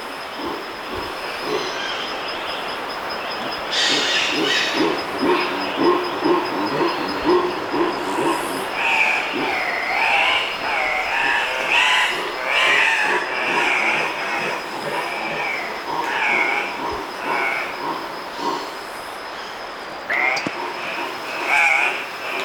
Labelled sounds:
Andean Cock-of-the-rock (Rupicola peruvianus)